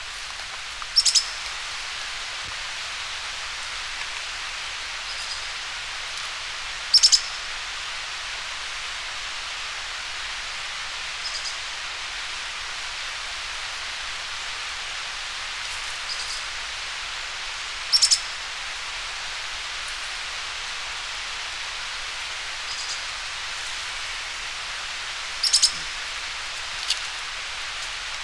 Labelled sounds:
Streak-headed Antbird (Drymophila striaticeps)
- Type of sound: call
- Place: San Isidro lodge, Napo, Ecuador
- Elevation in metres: 1800
- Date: 2006-02-13 15:00